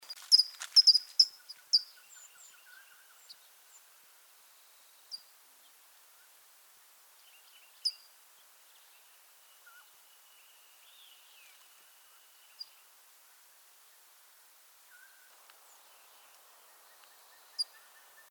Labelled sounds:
California Towhee (Melozone crissalis)
- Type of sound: call
- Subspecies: crissalis
- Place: Santa Ana River Valley, San Bernardino Mountains, United States
- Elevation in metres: 1500
- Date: 2006-05-04 06:25